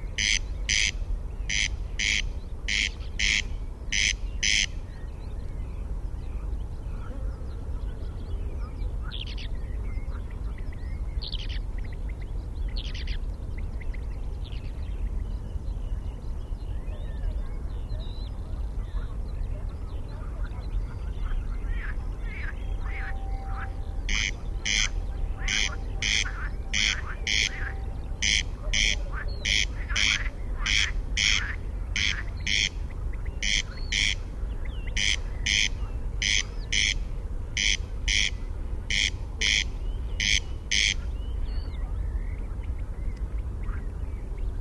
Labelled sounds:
Corn Crake (Crex crex)
- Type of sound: song